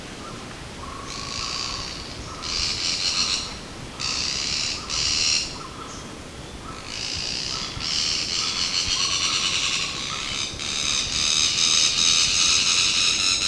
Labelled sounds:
Fire-tufted Barbet (Psilopogon pyrolophus)
- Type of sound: song
- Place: Peninsular Malaysia (near Tanah Rata), Pahang, Malaysia
- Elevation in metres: 1700
- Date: 1983-01-18 10:30